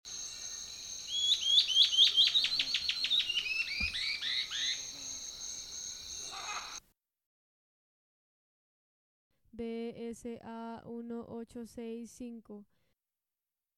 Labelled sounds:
White-cheeked Antbird (Gymnopithys leucaspis)